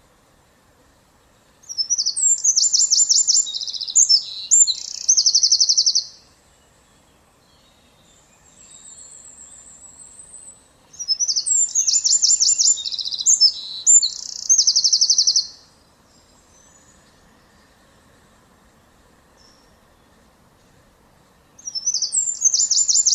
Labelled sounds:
Eurasian Wren (Troglodytes troglodytes)
- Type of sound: song